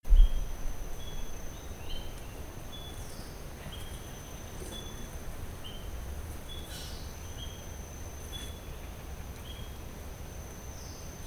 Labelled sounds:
Olive Sunbird (Cyanomitra olivacea)
- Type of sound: song
- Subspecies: guineensis
- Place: Tiwai Island Wildlife Sanctuary, Sierra Leone
- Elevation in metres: 130
- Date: 2022-12-06 11:30